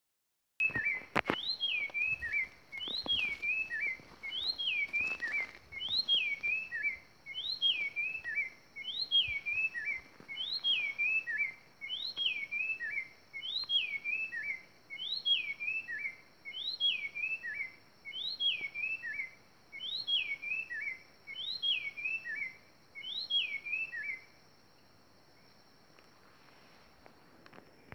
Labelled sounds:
Sooty-headed Wren (Pheugopedius spadix)
- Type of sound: song
- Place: RNA Las Tangaras, Choco, Colombia
- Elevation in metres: 1400
- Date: 2016-10-26 09:30